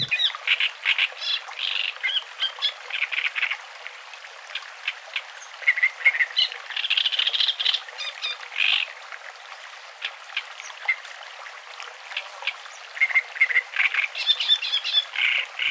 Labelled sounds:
Great Reed Warbler (Acrocephalus arundinaceus)
- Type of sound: song
- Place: Shetland, United Kingdom
- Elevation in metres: 10
- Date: 2014-06-07 14:30